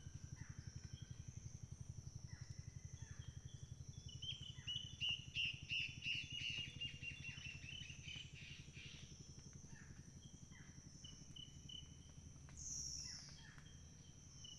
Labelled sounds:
Yellow-browed Antbird (Hypocnemis hypoxantha)
- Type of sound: chur calls and song (duets)